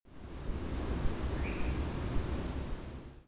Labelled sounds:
European Nightjar (Caprimulgus europaeus)
- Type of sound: flight call, nocturnal flight call
- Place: Tarnos, Landes, Nouvelle-Aquitaine, France
- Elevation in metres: 40
- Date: 2019-05-26 02:30
- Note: Filters use : amplify : 20dB, fade in, fade out